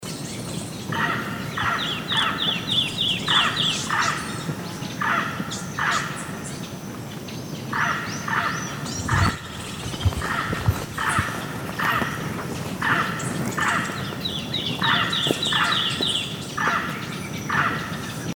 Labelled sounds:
Lemon-chested Greenlet (Hylophilus thoracicus)
- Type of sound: song
- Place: road to the Rio Cuyuni east of Tumeremo, Bolivar, Venezuela
- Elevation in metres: 160
- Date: 2006-12-30 07:30
- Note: ID thanks to Peter Boesman in the XC forum